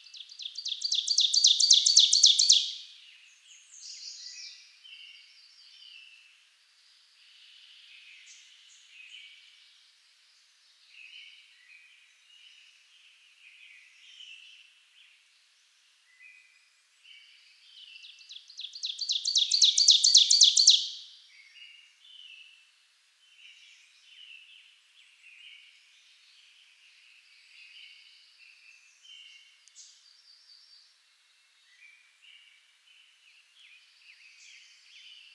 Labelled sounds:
Ovenbird (Seiurus aurocapilla)
- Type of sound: song